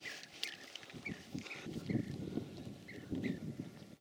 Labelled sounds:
Eurasian Dotterel (Charadrius morinellus)
- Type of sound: call
- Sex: male
- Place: Stekenjokk, Lappland, Sweden
- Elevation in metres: 800
- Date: 2011-08-10 18:00
- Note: Male on the ground trying to distract intruders from nest. Intervals between calls shortened to reduce anthropogenic noise